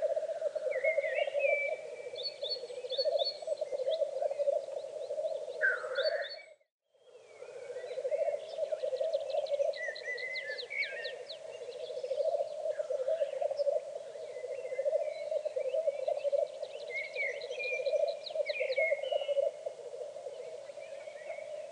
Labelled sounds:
Black Grouse (Lyrurus tetrix)
- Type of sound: song